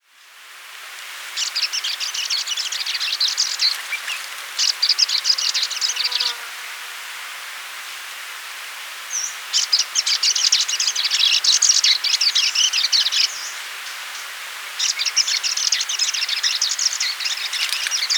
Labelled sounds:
Grey-breasted Prinia (Prinia hodgsonii)
- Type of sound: song
- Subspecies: erro
- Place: Huay Laeng Royal Project, Wiang Kaen District, Chiang Rai, Thailand
- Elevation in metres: 950
- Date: 2023-01-14 13:12